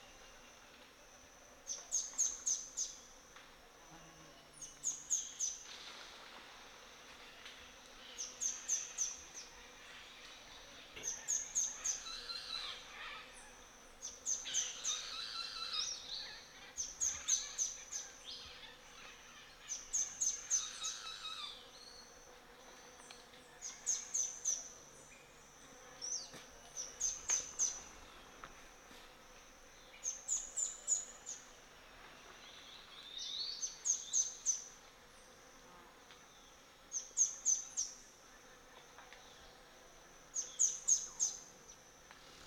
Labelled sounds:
Slender-billed Xenops (Xenops tenuirostris)
- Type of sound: song
- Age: adult
- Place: Baures (near Cotoca), Itenez, Beni Department, Bolivia
- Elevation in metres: 220
- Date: 2021-05-18 08:15
- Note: In tall tierra firme forest in mixed flock feeding party